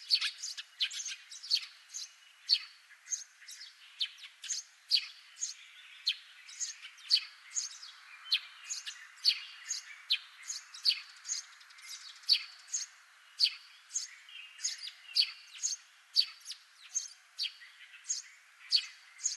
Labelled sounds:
Eurasian Tree Sparrow (Passer montanus)